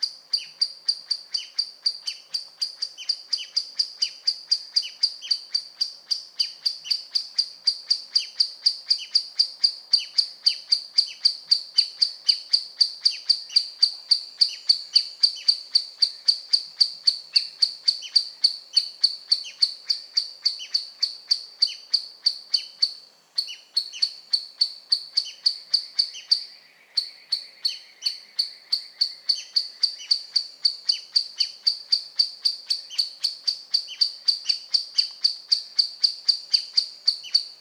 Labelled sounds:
Plain-winged Woodcreeper (Dendrocincla turdina)
- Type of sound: song